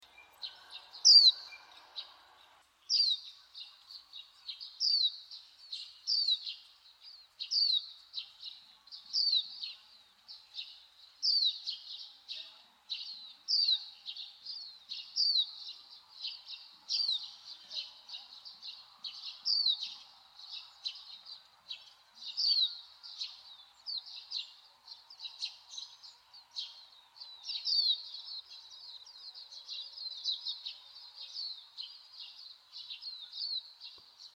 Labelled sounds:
Chestnut-flanked White-eye (Zosterops erythropleurus)
- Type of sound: call
- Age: adult
- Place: 康桥公园, Panjin, Liaoning, China
- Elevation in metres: 0
- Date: 2023-09-21 05:48